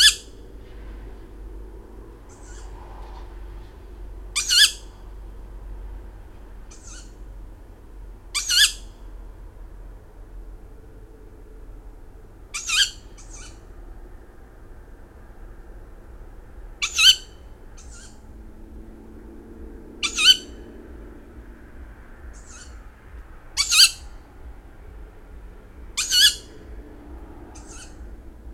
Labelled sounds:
Tawny Owl (Strix aluco)
- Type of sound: begging call